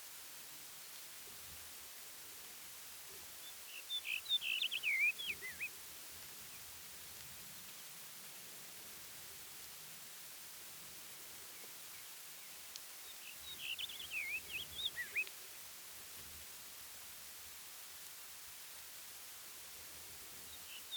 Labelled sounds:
Common Rock Thrush (Monticola saxatilis)